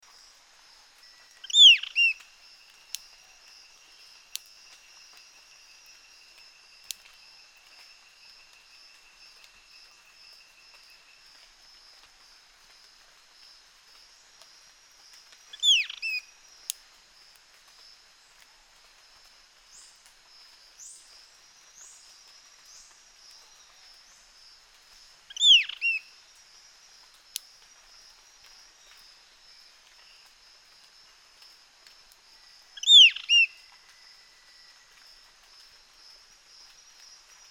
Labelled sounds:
Ringed Antpipit (Corythopis torquatus)
- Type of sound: song, song and bill snaps
- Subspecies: torquatus
- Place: Peru Explorer's Inn, Tambopata, Peru
- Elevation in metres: 150
- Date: 2011-04-08 06:20